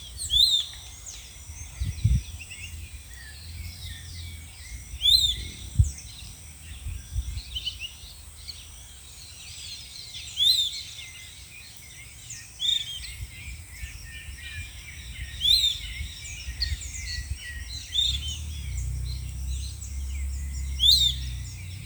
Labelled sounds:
Piratic Flycatcher (Legatus leucophaius)
- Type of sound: call
- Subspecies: leucophaius
- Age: adult
- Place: Hotel Fazenda Palmital, Resende, Rio de Janeiro, Brazil
- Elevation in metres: 1100
- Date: 2019-10-17 15:00